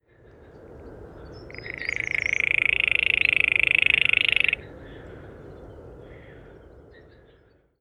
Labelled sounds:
Baillon's Crake (Zapornia pusilla)
- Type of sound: song
- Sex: male
- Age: adult
- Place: La Garde, Var, Provence-Alpes-Côte d'Azur, France
- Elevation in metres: 20
- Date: 2021-04-20 07:05